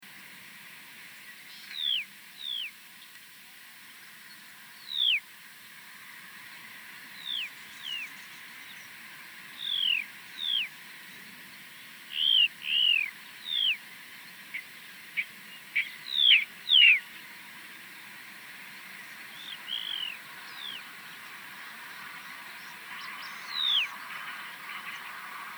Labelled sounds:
Cape Long-billed Lark (Certhilauda curvirostris)
- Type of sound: call
- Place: Langebaan Country Estate, Western Cape, South Africa
- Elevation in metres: 10
- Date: 2017-06-27 07:30
- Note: Some interesting calls from this species (in addition to its normal descending whistled song). There was some construction noise in the background which I tried to filter out